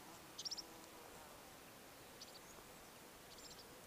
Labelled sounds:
European Serin (Serinus serinus)
- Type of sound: flight call
- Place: Roccabruna, Provincia di Cuneo, Piemonte, Italy
- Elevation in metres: 1700
- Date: 2017-10-15 10:00